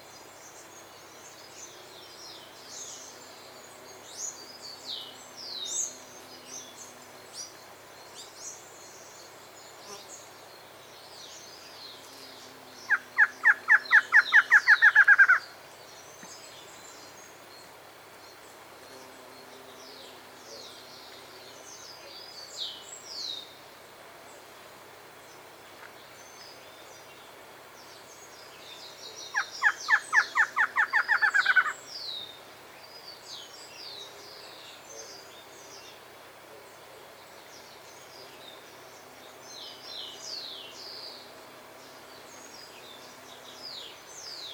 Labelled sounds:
Bar-crested Antshrike (Thamnophilus multistriatus)
- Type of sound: song